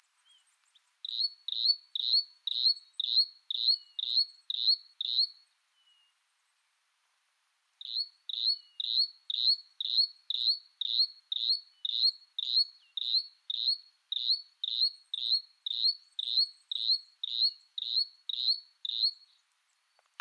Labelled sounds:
Dalat Bush Warbler (Locustella idonea)
- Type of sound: song
- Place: tp. Đà Lạt, Lâm Đồng, Vietnam
- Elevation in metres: 1500
- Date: 2018-03-25 16:00
- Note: In unburnt herbaceous vegetation among hedges. Exact location not for me to divulge